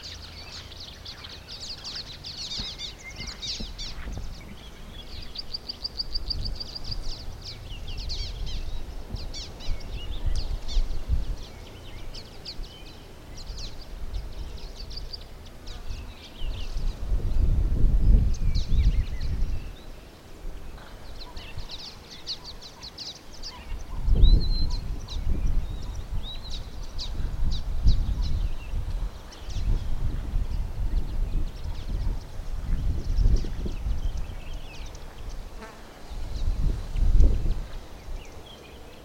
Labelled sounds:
Common Waxbill (Estrilda astrild)
- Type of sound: call